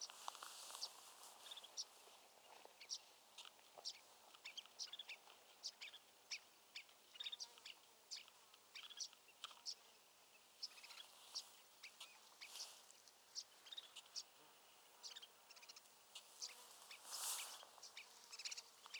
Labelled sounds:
Snow Bunting (Plectrophenax nivalis)